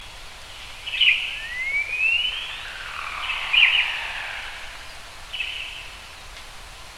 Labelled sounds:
Highland Guan (Penelopina nigra)
- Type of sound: song
- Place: Lagos de Montebello, Chiapas, Mexico
- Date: 2003-04-12 06:00
- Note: ID certainty 100%. (Archiv. tape 164 side B track 9 seq. C)